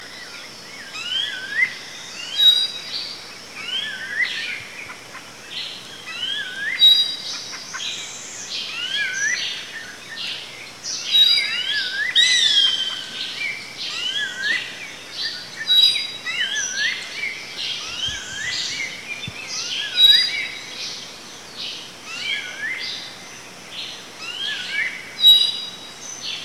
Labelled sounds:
Clay-colored Thrush (Turdus grayi)
- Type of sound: call
- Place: Gomez Farias area, Tamaulipas, Mexico
- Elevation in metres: 100
- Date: 2000-06-05 10:00
- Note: ID certainty 100%. (Archiv. tape 104 side A track 41 seq. A)